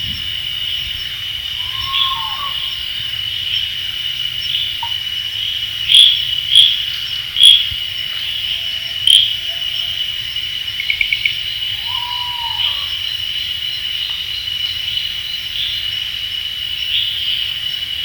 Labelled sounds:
Spot-bellied Eagle-Owl (Bubo nipalensis)
- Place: Sirumalai, Dindigul, Tamil Nadu, India
- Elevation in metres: 1000
- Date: 2022-08-14 20:30